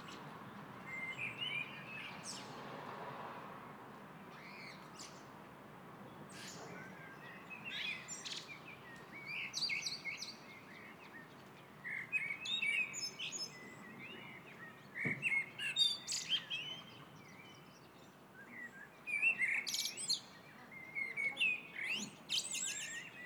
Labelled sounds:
Common Blackbird (Turdus merula)
- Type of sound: song